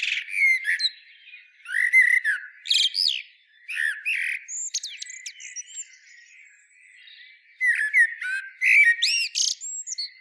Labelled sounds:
Common Blackbird (Turdus merula)
- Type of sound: song